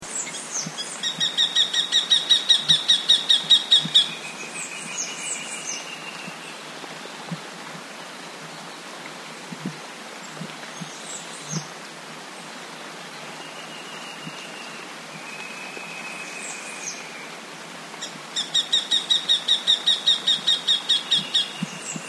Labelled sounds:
Red-stained Woodpecker (Veniliornis affinis)
- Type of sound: song
- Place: Cerro Asunta Pata, La Paz, Bolivia
- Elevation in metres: 850
- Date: 1997-01-06 08:47
- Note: Bird in canopy. Probably a female or immature. Responded well to playback (not taped). At 1100 m